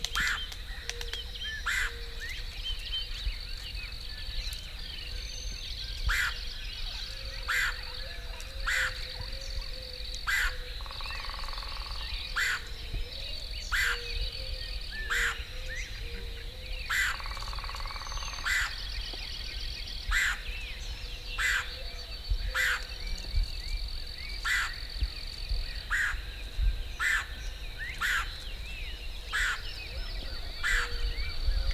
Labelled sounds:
Red-headed Woodpecker (Melanerpes erythrocephalus)
- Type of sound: call
- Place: Slim Road, Bullock County, Alabama, United States
- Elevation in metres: 120
- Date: 2017-05-15 06:00